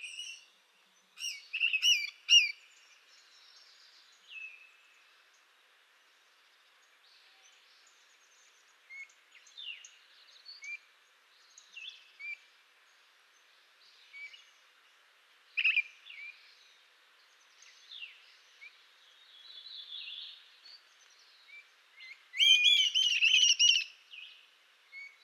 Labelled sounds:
Dusky-capped Flycatcher (Myiarchus tuberculifer)
- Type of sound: call